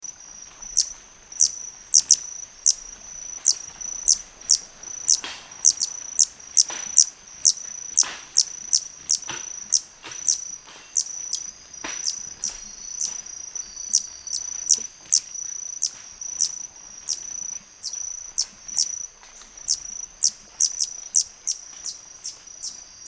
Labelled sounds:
Tooth-billed Hummingbird (Androdon aequatorialis)
- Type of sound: call
- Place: Cerro Pirre, northwestern slope upper camp, Darien, Panama
- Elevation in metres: 1100
- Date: 2013-03-21 12:30
- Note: natural vocalization; calls from a single bird visiting some flowers in the subcanopy of somewhat stunted ridge top forest